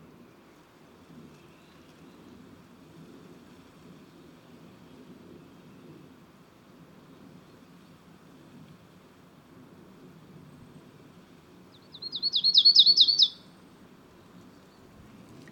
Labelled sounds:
Myrtle Warbler (Setophaga coronata)
- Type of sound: song